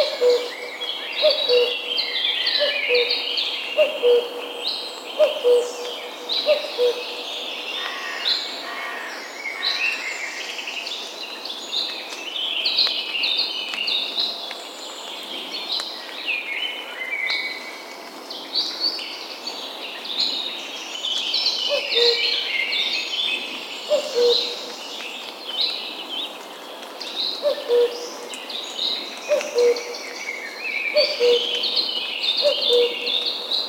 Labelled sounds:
Common Cuckoo (Cuculus canorus)
- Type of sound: song